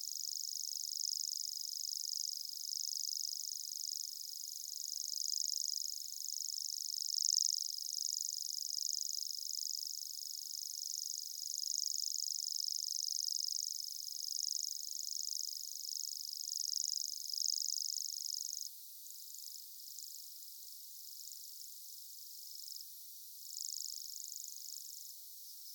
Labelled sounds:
Common Grasshopper Warbler (Locustella naevia)
- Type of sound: song